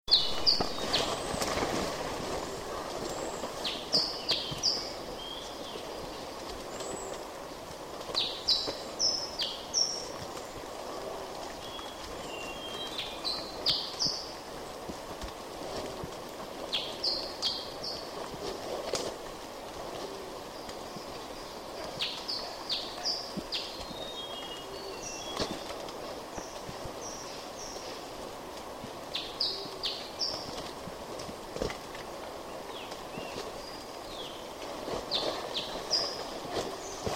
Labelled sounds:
Smoky Robin (Peneothello cryptoleuca)
- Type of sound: song
- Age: adult
- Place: Arfak Mountains, near Mokwan Village, West Papua, Indonesia
- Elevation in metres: 1500
- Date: 2015-06-20 10:00
- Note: Tough to see but singing and calling well